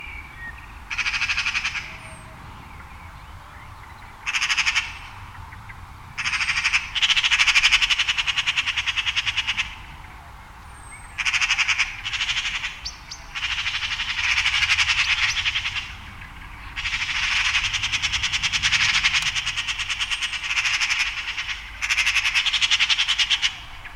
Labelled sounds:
Eurasian Magpie (Pica pica)
- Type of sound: call, duet
- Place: Arrondissement d'Orléans (near Chécy), Loiret, Centre-Val de Loire, France
- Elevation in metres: 110
- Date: 2023-06-16 09:00